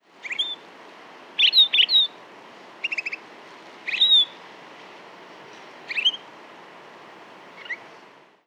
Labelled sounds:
Pine Grosbeak (Pinicola enucleator)
- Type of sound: call
- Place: Lövöudden Södra, Umeå Municipality, Västerbottens län, Sweden
- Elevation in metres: 0
- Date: 2021-11-06 13:30